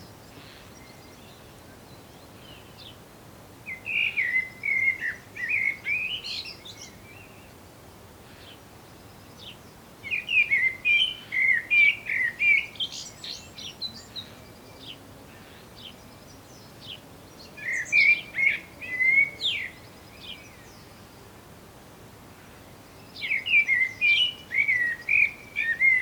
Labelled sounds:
Common Blackbird (Turdus merula)
- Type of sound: song